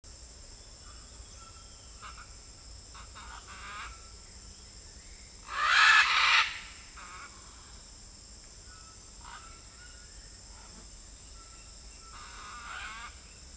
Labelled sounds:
Red-and-green Macaw (Ara chloropterus)
- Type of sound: call
- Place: Centro de Investigación y Conservación de Río Los Amigos (CICRA), Peru
- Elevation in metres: 260
- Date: 2018-07-31 16:00